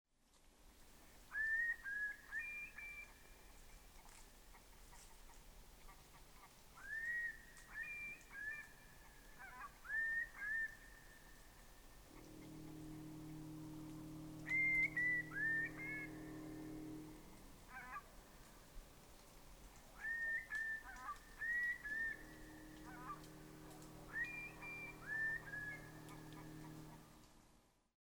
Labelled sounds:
Eurasian Curlew (Numenius arquata)
- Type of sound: call, flight call
- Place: Akcja Siemianowka Bird Ringing Station (near Siemianowka), Podlaskie Voivodeship, Poland
- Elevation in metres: 150
- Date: 2020-10-29 20:00
- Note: Recorded with Wildlife Acoustics SM4. Recorded in shrubs between forest and wetland. Noise from a motorboat in background